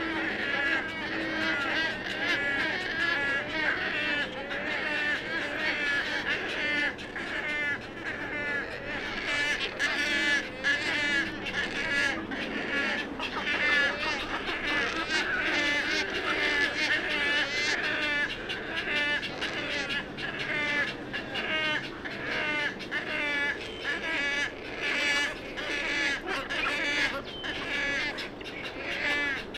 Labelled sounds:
Wood Stork (Mycteria americana)
- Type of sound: call